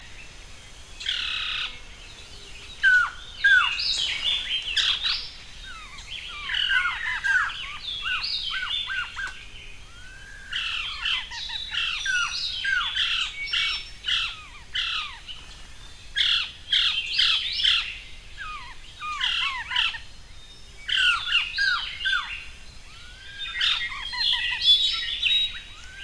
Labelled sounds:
Collared Trogon (Trogon collaris)
- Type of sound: call, song
- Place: Valle Nacional road, Oaxaca, Mexico
- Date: 2003-04-16 09:15
- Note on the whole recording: ID certainty 100%. (Archiv. tape 168 side A track 33 seq. A)